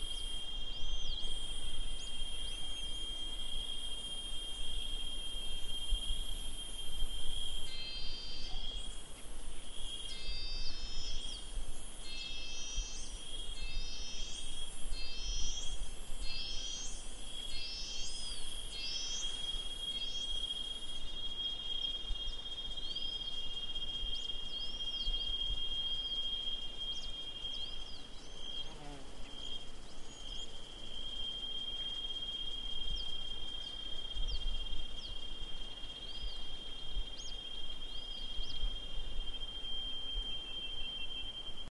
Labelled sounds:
Double-toothed Kite (Harpagus bidentatus)
- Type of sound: call